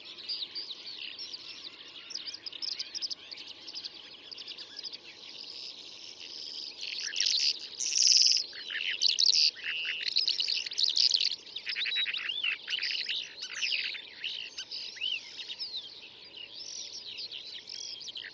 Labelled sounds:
Calandra Lark (Melanocorypha calandra)